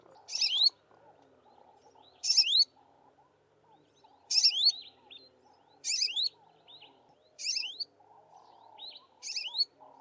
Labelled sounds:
Collared Sunbird (Hedydipna collaris)
- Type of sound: call
- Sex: male, uncertain
- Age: adult
- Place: Makana Local Municipality (near Bathurst), Western District, Eastern Cape, South Africa
- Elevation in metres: 240
- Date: 2021-05-18 07:30
- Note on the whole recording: Bird calling from bushes on the roadside on a very cold autumn morning